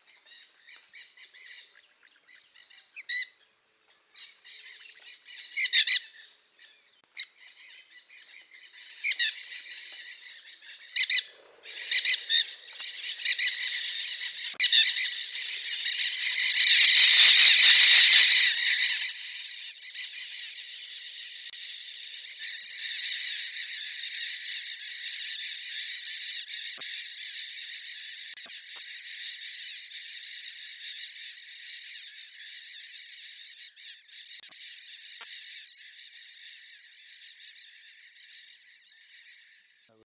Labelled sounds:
Dusky-headed Parakeet (Aratinga weddellii)
- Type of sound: call